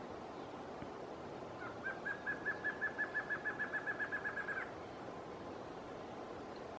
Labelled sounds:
Lined Antshrike (Thamnophilus tenuepunctatus)
- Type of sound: song
- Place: V/Minchoy San Francisco, Putumayo, Colombia
- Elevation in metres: 2000
- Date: 2015-10-31 14:30
- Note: (Male) observed in wet elfin forest